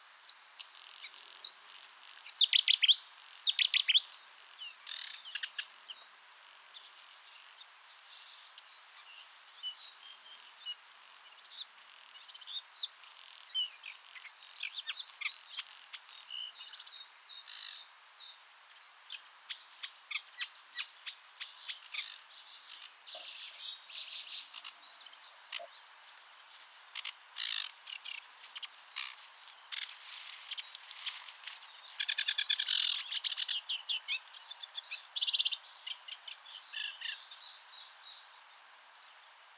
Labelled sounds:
Sedge Warbler (Acrocephalus schoenobaenus)